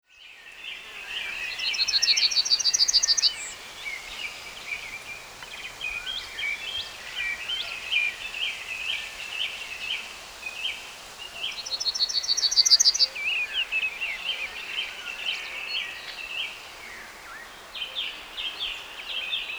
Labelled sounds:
Yellowhammer (Emberiza citrinella)
- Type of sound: song
- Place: Naturpark Stromberg-Heuchelberg, Baden-Württemberg, Germany
- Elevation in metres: 400
- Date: 2015-05-12